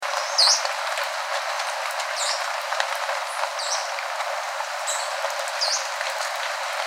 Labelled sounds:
White-whiskered Hermit (Phaethornis yaruqui)
- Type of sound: flight call
- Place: Distrito Metropolitano de Quito, Pichincha, Ecuador
- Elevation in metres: 1900
- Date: 2014-07-08 07:30